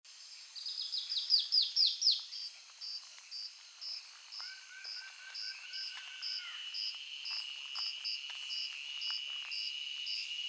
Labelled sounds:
Black-throated Antbird (Myrmophylax atrothorax)
- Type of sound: song
- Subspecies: melanura
- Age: adult
- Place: below Sadiri Lodge, Bolivia
- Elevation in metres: 500
- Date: 2023-11-07 06:58
- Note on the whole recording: not seen; roadside shrubbery; different from recorded before